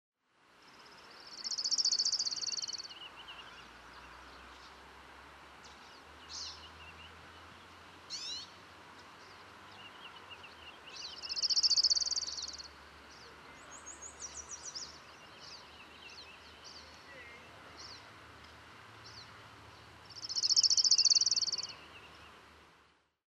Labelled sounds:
Orange-crowned Warbler (Leiothlypis celata)
- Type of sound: song
- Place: Bear Creek, Seward, Kenai Peninsula Borough, Alaska, United States
- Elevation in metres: 30
- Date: 2016-06-04 17:30